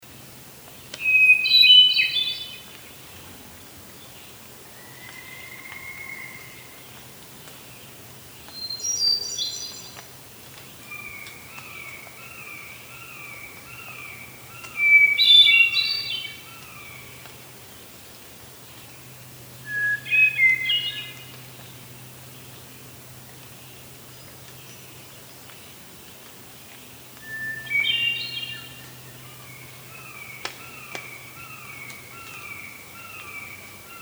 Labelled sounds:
Hermit Thrush (Catharus guttatus)
- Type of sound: song
- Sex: male
- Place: Lancy Brook Wetlands Brookline / Mason, Hillsborough County, New Hampshire, United States
- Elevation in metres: 120
- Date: 2018-07-18 11:00